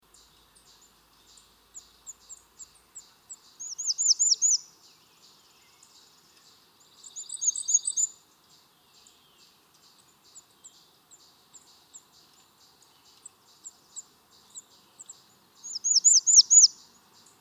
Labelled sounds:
Cape May Warbler (Setophaga tigrina)
- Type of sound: song
- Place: Brookline, Hillsborough County, New Hampshire, United States
- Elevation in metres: 70
- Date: 2020-05-18 10:00